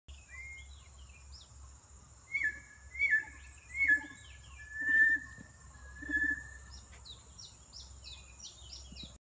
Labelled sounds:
Bornean Black Magpie (Platysmurus aterrimus)
- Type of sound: flight call, song
- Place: Sarawak (near Bintangor), Bahagian Sarikei, Sarawak, Malaysia
- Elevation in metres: 20
- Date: 2016-12-23 11:15